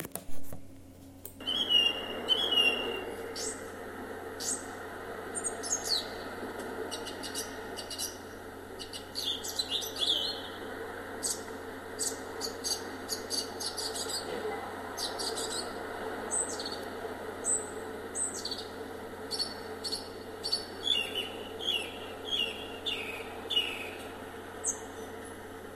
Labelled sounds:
Song Thrush (Turdus philomelos)
- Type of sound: song
- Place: Kaposvár, Kaposvár District, Somogy County, Hungary
- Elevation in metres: 150
- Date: 2019-04-30 20:30
- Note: Inhabited area, recorded with mobilephone video, and than with dictafone of a mobilephone. Maybe a Turdus species?